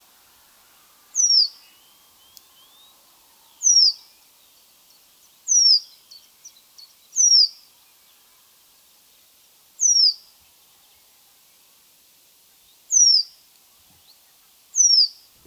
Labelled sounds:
Common Reed Bunting (Emberiza schoeniclus)
- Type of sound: call
- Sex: male
- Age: adult
- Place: Fjerritslev, Jammerbugt Municipality, North Denmark Region, Denmark
- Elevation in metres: 0
- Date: 2021-04-11 09:12